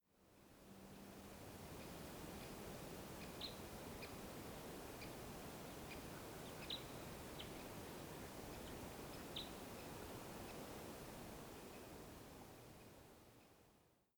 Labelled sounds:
Red Crossbill (Loxia curvirostra)
- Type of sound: call, flight call
- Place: Naturpark Stromberg-Heuchelberg, Baden-Württemberg, Germany
- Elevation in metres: 280
- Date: 2019-01-27 16:15
- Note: Type N8. At least 4 Crossbills in a patch of Fir forest, surrounded by mainly deciduous forest. Recorded for about 25 minutes. Most of the time they have been silent. Cut 3 of 6: A few"flight" calls of a perched Crossbill. High-pass filter 400 Hz 6 dB